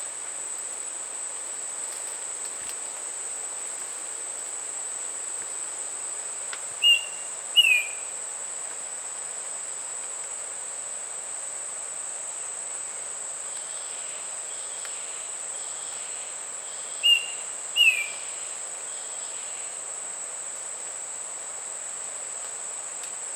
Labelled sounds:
Chestnut-backed Antbird (Poliocrania exsul)
- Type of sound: song